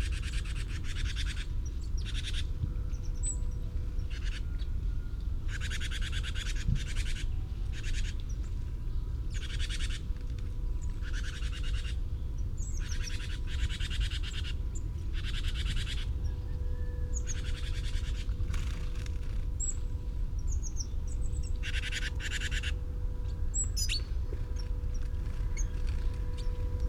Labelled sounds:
Great Tit (Parus major)
- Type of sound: call